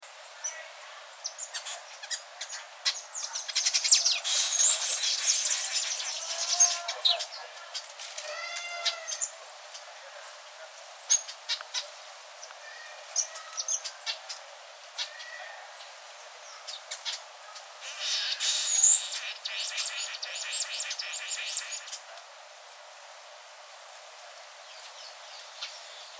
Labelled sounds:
Golden Palm Weaver (Ploceus bojeri)
- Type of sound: call, song
- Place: Watamu, Kilifi County, Kenya
- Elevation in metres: 10
- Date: 2016-11-21 14:30
- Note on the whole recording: Calls of displaying males in hotel pond colony. Eastern Golden Weaver colony in same pond but different tree. Very limited sharing of space between the two species